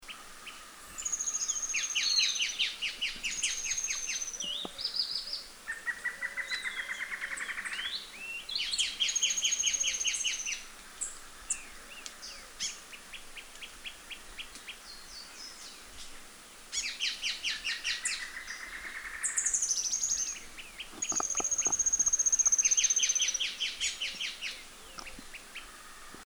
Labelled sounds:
White-wedged Piculet (Picumnus albosquamatus)
- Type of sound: song
- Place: Três Lagoas, Mato Grosso do Sul, Brazil
- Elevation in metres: 320
- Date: 2012-08-11 06:30
- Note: FNJV 29413 - Casa da Floresta